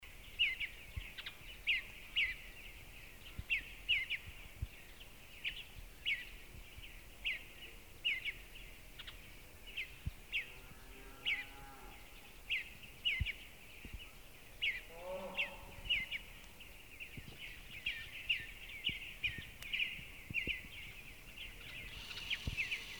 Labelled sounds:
Western Bluebird (Sialia mexicana)
- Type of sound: call, dawn song
- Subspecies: anabelae
- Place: Laguna Hanson, Sierra Juarez, Mexico
- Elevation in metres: 1600
- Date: 2006-05-12 05:10